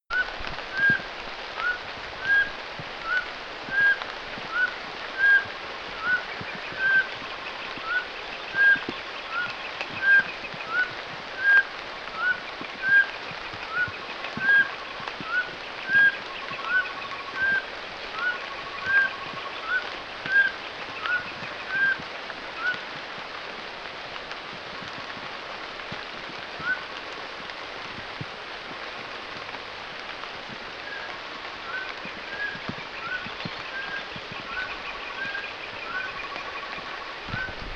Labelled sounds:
Red-capped Robin-Chat (Cossypha natalensis)
- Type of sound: song
- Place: Jozani Forest NP, Kusini, Unguja South Region, Tanzania
- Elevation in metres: 20
- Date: 2021-01-10 13:05